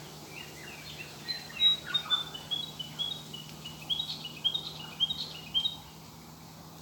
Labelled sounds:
Northern Fantail (Rhipidura rufiventris)
- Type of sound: song
- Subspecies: isura
- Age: adult
- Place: Lee Point, Darwin Municipality, Northern Territory, Australia
- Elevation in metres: 10
- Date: 2021-12-12 10:48
- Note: this song bout ends with melody that is reminiscent of Green-backed Gerygone slowed down